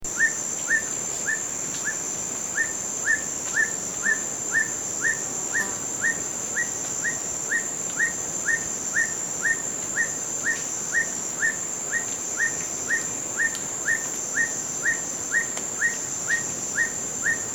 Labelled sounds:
Black Bushbird (Neoctantes niger)
- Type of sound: song
- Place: Manú Province, Madre de Dios, Peru
- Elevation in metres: 440
- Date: 2014-06-25 09:30
- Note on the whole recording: Calling from 3 m up in a dense vine/bamboo tangle